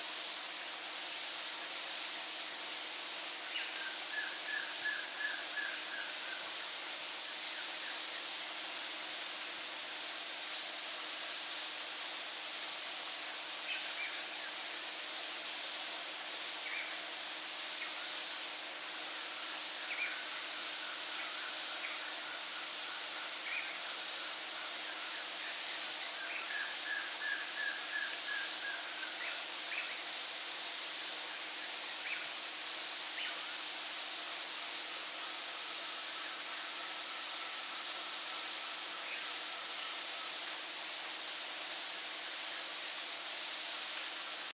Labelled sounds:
White-bibbed Antbird (Myrmoderus loricatus)
- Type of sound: song